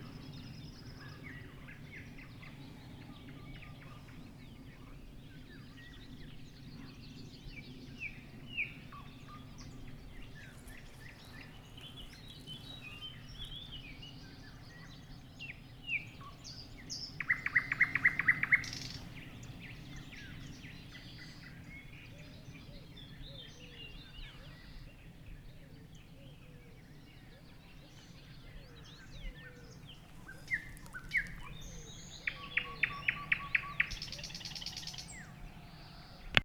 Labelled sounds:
Thrush Nightingale (Luscinia luscinia)
- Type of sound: song